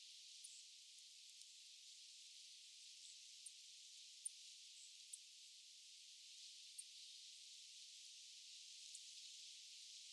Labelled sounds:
Savannah Sparrow (Passerculus sandwichensis)